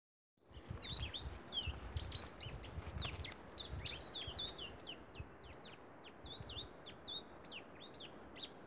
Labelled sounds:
Pale-naped Brushfinch (Atlapetes pallidinucha)
- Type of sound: song
- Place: PNN Sumapáz, laguna de Chisacá, Colombia
- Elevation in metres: 3700
- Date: 2015-10-27 07:00